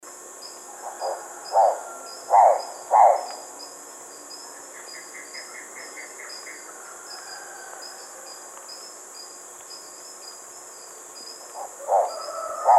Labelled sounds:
Hartlaub's Turaco (Tauraco hartlaubi)
- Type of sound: song
- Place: Taita Hills, Ngangao Forest, Kenya
- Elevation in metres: 1800
- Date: 2018-12-01 11:45